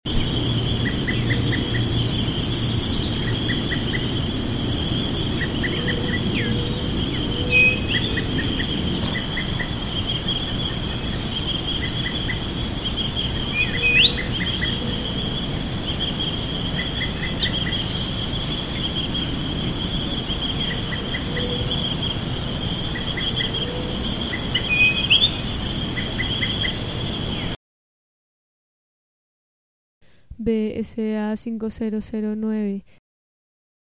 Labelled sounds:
Northern White-fringed Antwren (Formicivora intermedia)